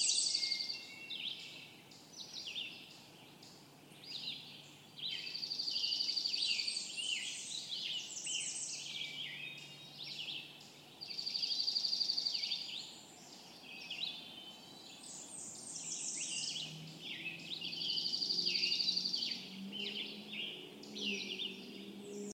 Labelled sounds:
Dark-eyed Junco (Junco hyemalis)
- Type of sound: song